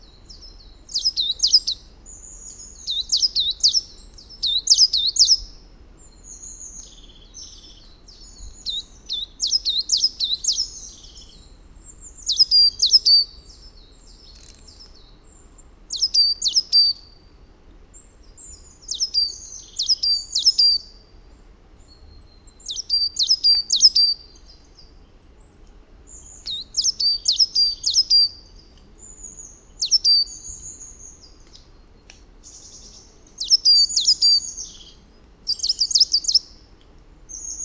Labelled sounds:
Coal Tit (Periparus ater)
- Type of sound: song
- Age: adult
- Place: Arrondissement d'Argentan (near Champsecret), Orne, Normandy, France
- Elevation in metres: 260
- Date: 2023-12-08 11:29